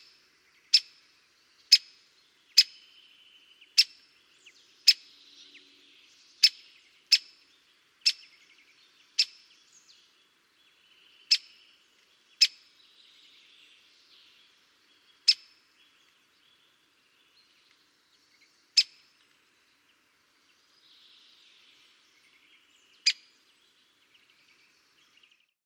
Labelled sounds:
Great Spotted Woodpecker (Dendrocopos major)
- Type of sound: call